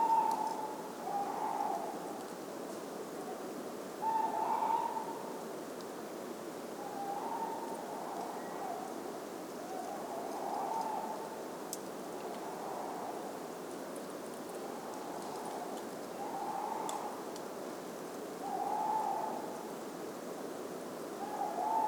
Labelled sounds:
Tawny Owl (Strix aluco)
- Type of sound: song